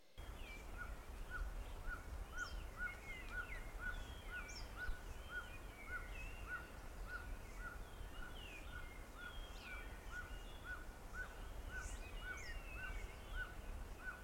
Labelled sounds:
White-throated Toucanet (Aulacorhynchus albivitta)
- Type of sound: song
- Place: SFF Iguaque, Chiquiza, Boyacá, Colombia
- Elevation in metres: 3000
- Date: 1997-05-01